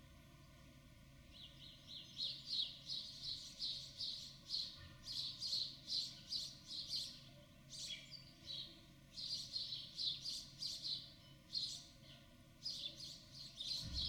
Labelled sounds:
House Sparrow (Passer domesticus)